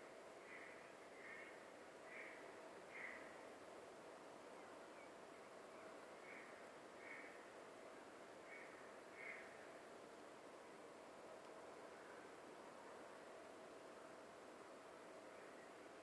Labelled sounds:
Mallard (Anas platyrhynchos)
- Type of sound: call